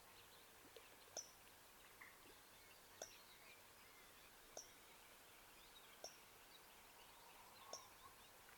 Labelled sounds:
Eurasian Coot (Fulica atra)
- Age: adult
- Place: Port-le-Grand, Somme, Hauts-de-France, France
- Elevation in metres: 10
- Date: 2020-04-08 21:30